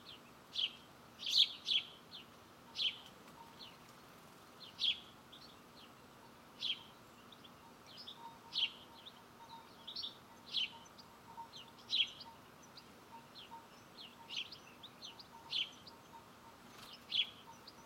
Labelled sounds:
House Sparrow (Passer domesticus)